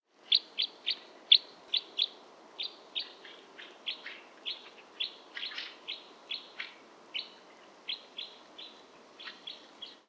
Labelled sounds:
Red Crossbill (Loxia curvirostra)
- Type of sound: call
- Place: Bäcksjön, Umeå, Västerbottens län, Sweden
- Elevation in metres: 70
- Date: 2021-10-23 15:00